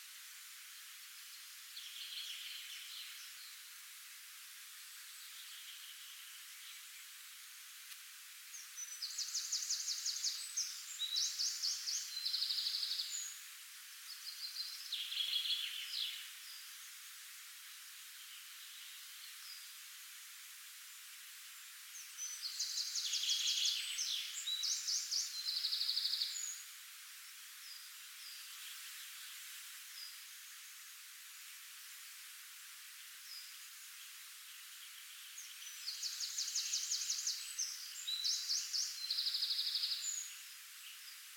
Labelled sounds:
Eurasian Wren (Troglodytes troglodytes)
- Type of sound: song